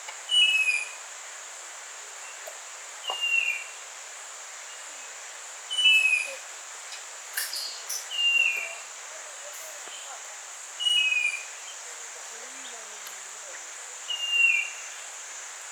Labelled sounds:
Silver-breasted Broadbill (Serilophus lunatus)
- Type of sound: song
- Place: Huai Mae Priang, Kaeng Krachan District, Phetchaburi, Thailand
- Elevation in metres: 320
- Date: 2022-01-30 10:00